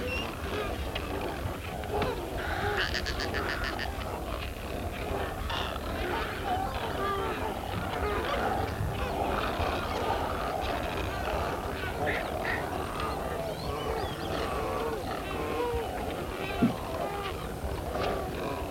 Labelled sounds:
Great Egret (Ardea alba)
- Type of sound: call